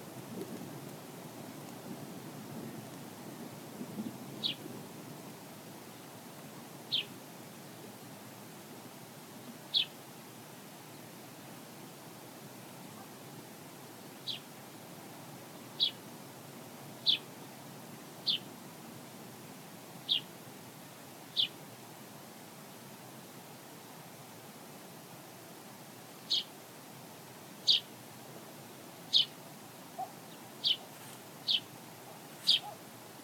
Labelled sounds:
Eurasian Tree Sparrow (Passer montanus)
- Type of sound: call